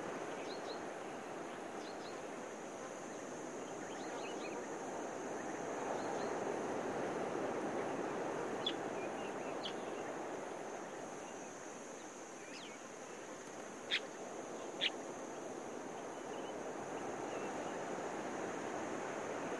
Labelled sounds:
African River Martin (Pseudochelidon eurystomina)